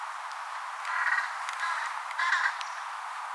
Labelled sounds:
Carrion Crow (Corvus corone)
- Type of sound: call
- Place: Rechka Mishiha village at Baikal Ringing Station, Tankhoy, Irkutsk, Russian Federation
- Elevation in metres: 461
- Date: 2018-05-27 10:40